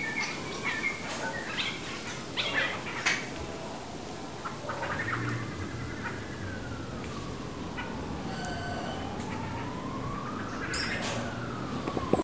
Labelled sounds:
Clay-colored Thrush (Turdus grayi)